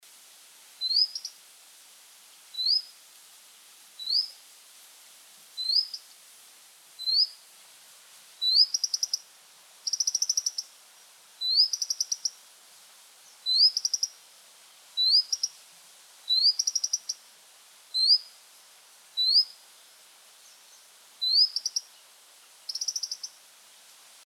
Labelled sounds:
Plumbeous Water Redstart (Phoenicurus fuliginosus)
- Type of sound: song
- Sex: male
- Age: adult
- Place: Huangshan City, Anhui, China
- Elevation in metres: 600
- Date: 2012-06-29 06:10
- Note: BY SONY PCM-50